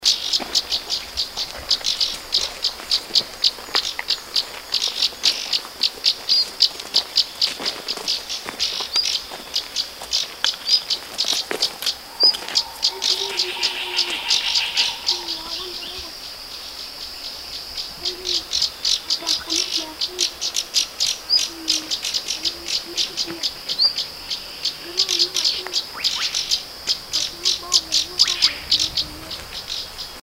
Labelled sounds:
African Stonechat (Saxicola torquatus)
- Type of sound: call
- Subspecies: salax
- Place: Kilum Ijim Protected Area, Lake Oku, Cameroon
- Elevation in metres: 2300
- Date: 2012-03-04
- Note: Several birds callling and moving through the undergrowth beside the road